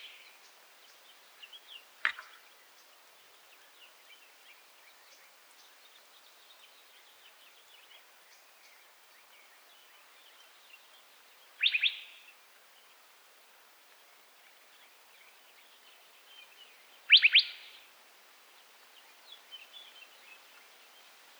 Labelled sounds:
Curve-billed Thrasher (Toxostoma curvirostre)